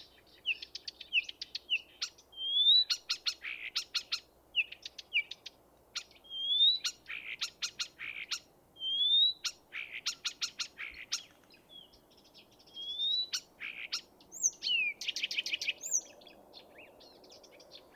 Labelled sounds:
Blyth's Reed Warbler (Acrocephalus dumetorum)
- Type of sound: song